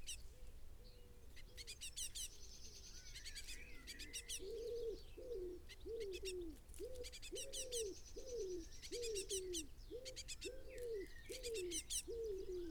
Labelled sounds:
Great Tit (Parus major)